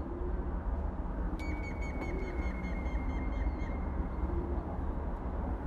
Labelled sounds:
Grey-headed Woodpecker (Picus canus)
- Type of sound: call
- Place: L'vivs'ka city council (near L'viv), Lviv Oblast, Ukraine
- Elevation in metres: 340
- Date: 2023-03-22 09:00